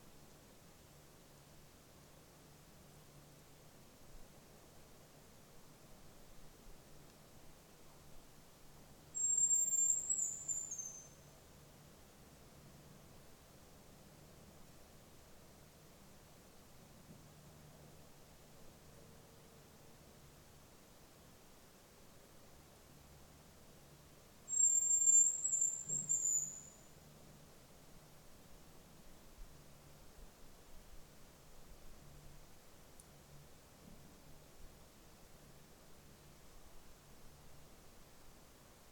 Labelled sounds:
Hazel Grouse (Tetrastes bonasia)
- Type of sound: song